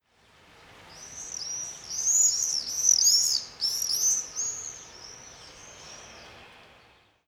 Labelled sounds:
Common Swift (Apus apus)
- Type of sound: call
- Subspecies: apus
- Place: Marseille, Bouches-du-Rhône, Provence-Alpes-Côte d'Azur, France
- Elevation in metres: 40
- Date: 2016-05-15 19:00
- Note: High-pas filtered (3000Hz, 6dB)